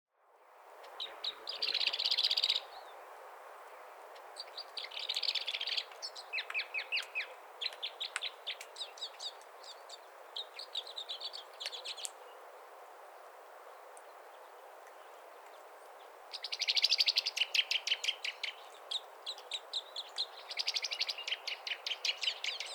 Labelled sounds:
Two-barred Crossbill (Loxia leucoptera)
- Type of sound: call, song
- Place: Gmina Lipowiec Kościelny, mławski, mazowieckie, Poland
- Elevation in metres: 160
- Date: 2014-02-26 10:30